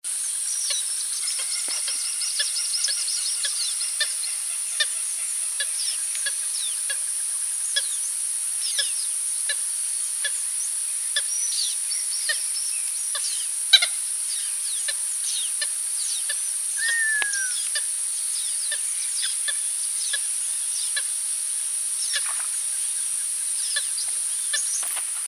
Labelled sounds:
Purple Gallinule (Porphyrio martinica)
- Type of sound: call
- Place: Reserva Ecológica de Guapi Açu (REGUA), RJ, Brazil
- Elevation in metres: 30
- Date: 2017-10-08 10:00
- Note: Adult with multiple juveniles nearby in weedy vegetation on edge of wetlands, about 25ft away